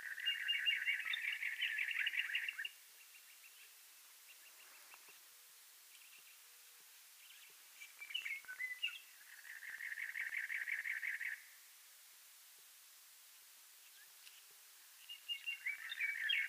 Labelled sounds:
Scott's Oriole (Icterus parisorum)